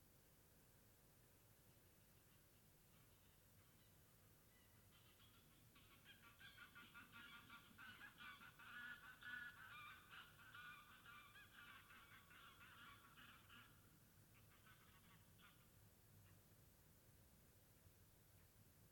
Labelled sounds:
Greylag Goose (Anser anser)
- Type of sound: call
- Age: adult
- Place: Kinloch, Isle of Rum, Scotland, United Kingdom
- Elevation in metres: 10
- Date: 2021-03-19 23:19
- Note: Calls from roosting birds